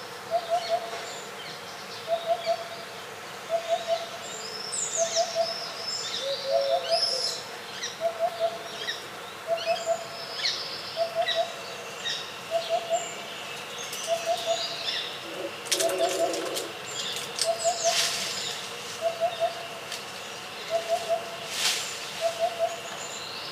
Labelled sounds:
Eurasian Hoopoe (Upupa epops)
- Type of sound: song
- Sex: male
- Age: adult
- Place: Montpellier, Hérault, Occitanie, France
- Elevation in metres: 40
- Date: 2023-06-03 07:36